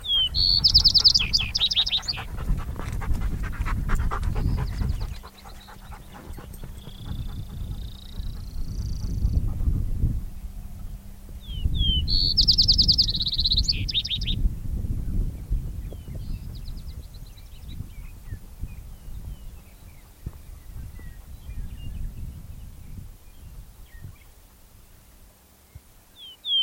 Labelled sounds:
Vesper Sparrow (Pooecetes gramineus)
- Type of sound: song
- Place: Idaho (near Roberts), Jefferson County, Idaho, United States
- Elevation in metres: 1500
- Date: 2017-05-07 08:51
- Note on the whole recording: Recording Modified: No Habitat: Big basin and Wyoming Sagebrush Behavior: Perched atop sage, singing Plumage: White outer tail coverts, white eyering Sex: Adult Male Weather: Overcast and cool, mild to moderate wind, 50s